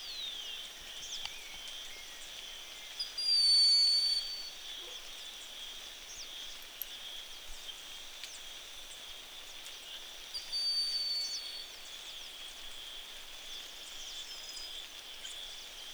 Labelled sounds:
Broad-winged Hawk (Buteo platypterus)
- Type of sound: call